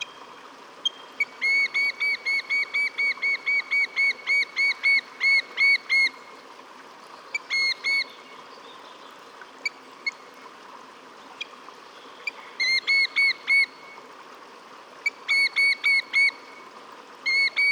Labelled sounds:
Little Grebe (Tachybaptus ruficollis)
- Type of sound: alarm call